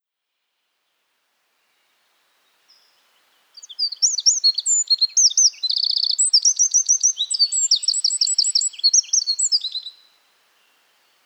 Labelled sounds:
Eurasian Wren (Troglodytes troglodytes)
- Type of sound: song
- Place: Selgise, Peipsiääre Parish, Tartu maakond, Estonia
- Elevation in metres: 100
- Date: 2021-06-06 08:30